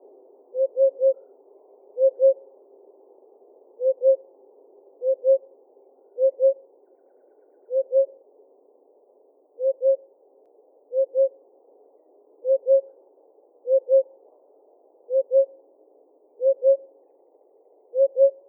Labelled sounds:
Eurasian Hoopoe (Upupa epops)
- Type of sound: song
- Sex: male
- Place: Osa river, Orbetello, Italy
- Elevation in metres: 0
- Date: 2010-06-27 06:00